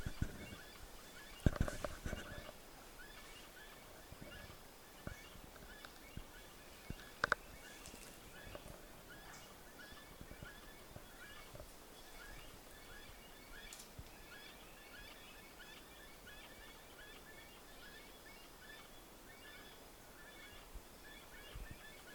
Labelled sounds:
Grey-headed Chachalaca (Ortalis cinereiceps)
- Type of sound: song
- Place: TCU Research Station, Costa Rica
- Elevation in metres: 800
- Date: 2011-03-16 06:15